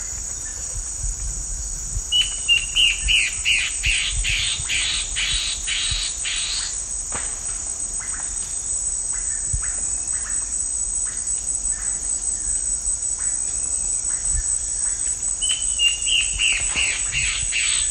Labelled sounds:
Peruvian Warbling Antbird (Hypocnemis peruviana)
- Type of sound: song